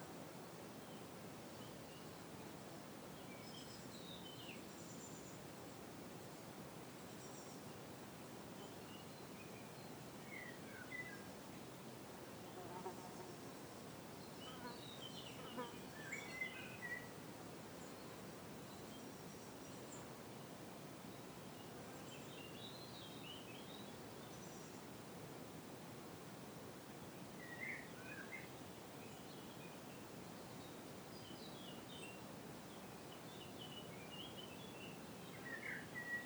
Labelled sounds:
Great Tit (Parus major)
- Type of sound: begging call